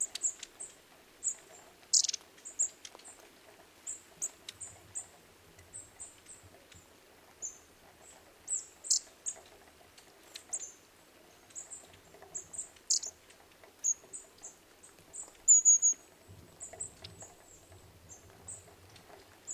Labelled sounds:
Long-tailed Tit (Aegithalos caudatus)
- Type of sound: call (before chinging place)